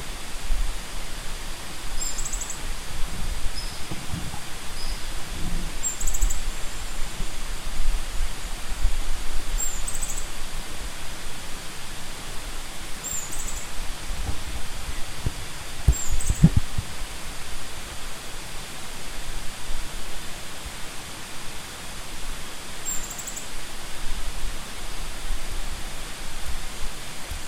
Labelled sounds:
Olive Finch (Arremon castaneiceps)